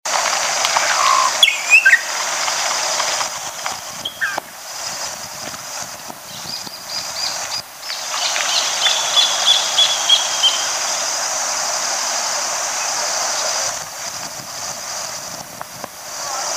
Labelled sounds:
Solitary Cacique (Cacicus solitarius)
- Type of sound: song
- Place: Reserva Ecológica Costanera Sur, Buenos Aires, Argentina
- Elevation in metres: 0
- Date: 2008-03-30